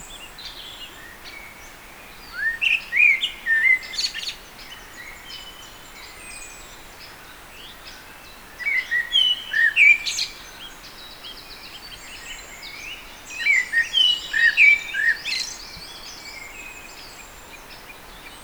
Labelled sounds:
Common Blackbird (Turdus merula)
- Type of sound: song